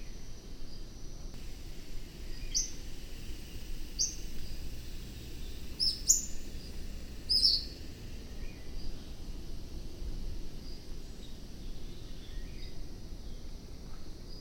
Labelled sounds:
Yellow-olive Flatbill (Tolmomyias sulphurescens)